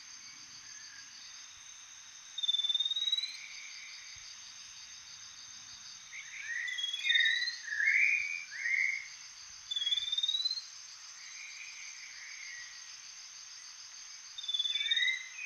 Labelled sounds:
Chestnut-crowned Becard (Pachyramphus castaneus)